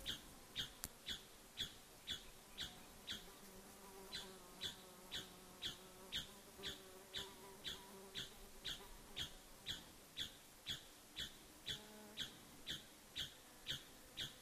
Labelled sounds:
Neblina Tapaculo (Scytalopus altirostris)
- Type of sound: song